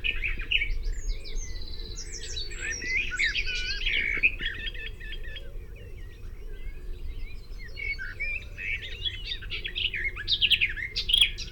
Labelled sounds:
Garden Warbler (Sylvia borin)
- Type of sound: song